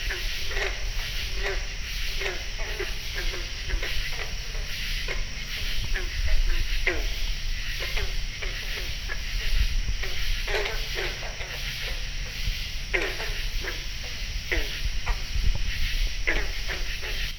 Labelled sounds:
Bronze Frog (Aquarana clamitans)
- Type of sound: advertisement call